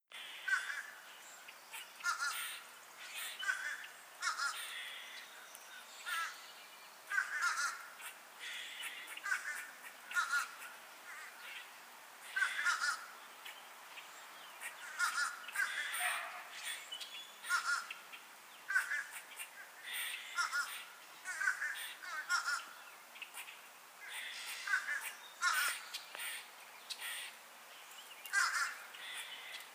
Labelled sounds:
Fish Crow (Corvus ossifragus)
- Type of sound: call
- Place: Dover, Kent County, Delaware, United States
- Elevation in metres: 10
- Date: 2016-03-11 12:30
- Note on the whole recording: 10 Fish Crows calling back and forth. Originally just one, then the other nine flew into the tree. Filtered wind noise. Squirrels barking loudly in the background